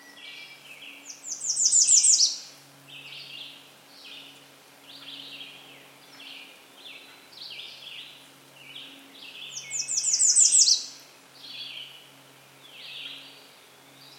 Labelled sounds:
American Redstart (Setophaga ruticilla)
- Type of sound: song
- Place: Cambridge, Hamilton Division, Ontario, Canada
- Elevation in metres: 280
- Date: 2018-06-15 10:30